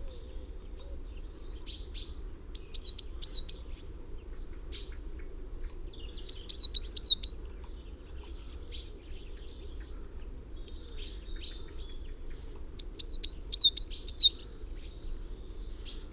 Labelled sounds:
Coal Tit (Periparus ater)